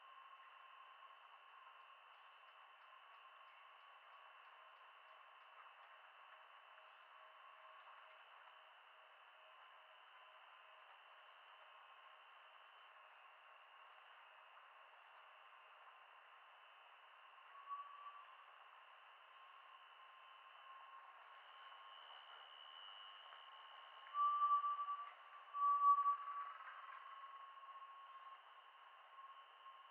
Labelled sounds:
Grey Tinamou (Tinamus tao)
- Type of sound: song